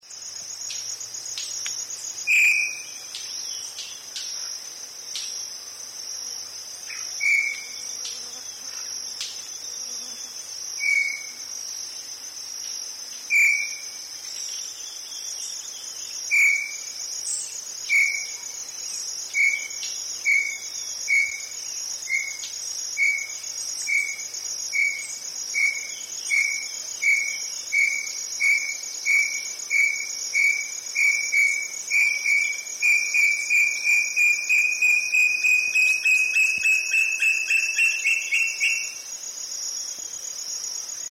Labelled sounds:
Brown Tinamou (Crypturellus obsoletus)
- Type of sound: call, song
- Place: Ubatuba, SP. Corcovado, Brazil
- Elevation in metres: 20
- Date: 1995-05-01 06:40
- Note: Humid forest at the foot of the Serra do Mar